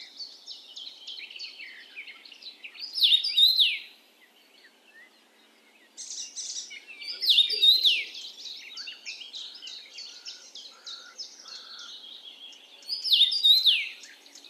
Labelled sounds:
Common Rosefinch (Carpodacus erythrinus)
- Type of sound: song